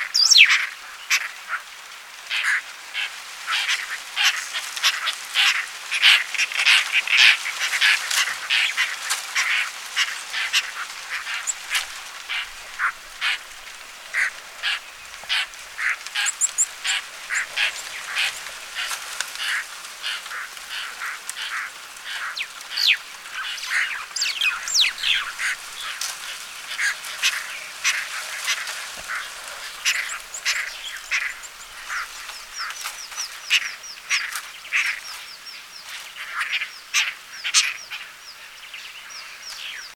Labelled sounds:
Lilac-breasted Roller (Coracias caudatus)
- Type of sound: call